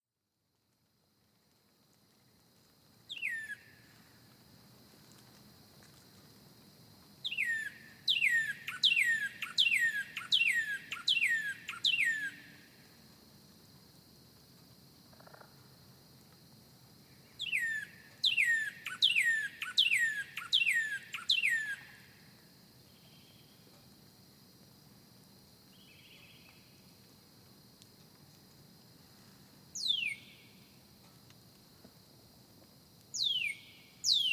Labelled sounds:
Northern Cardinal (Cardinalis cardinalis)
- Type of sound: song
- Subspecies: floridanus
- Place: Skidaway Island, Chatham County, GA USA, United States
- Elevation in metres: 4
- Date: 2017-02-25 06:00
- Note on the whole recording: It was still dark when this was made. It is a pleasure not to have the 'air' of commerce and traffic on this suburban island in the background. A street lamp tricked this bird into singing as though it were daylight. This species has a wide repertoire of songs. Here it is late winter of a very warm season. Other than applying 4dB of gain and fades at beginning and end, the recording is untouched. It was made with a Sennheiser MKH416 in a Rode B;limp into a Sound Devices 722